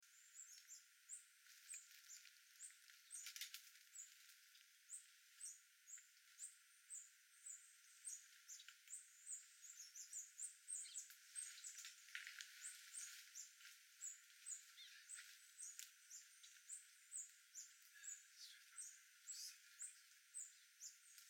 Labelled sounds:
Stripe-throated Hermit (Phaethornis striigularis)
- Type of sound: song
- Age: adult
- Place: La Esmeralda, Santa María Chimalapa, Oaxaca, Mexico
- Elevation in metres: 120
- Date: 2021-12-19 09:00